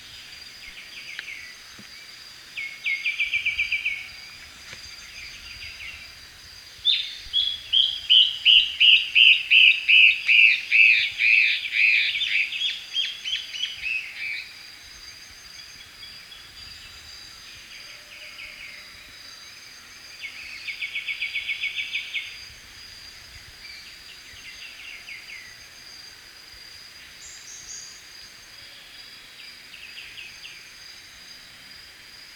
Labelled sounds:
Yellow-browed Antbird (Hypocnemis hypoxantha)
- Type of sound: song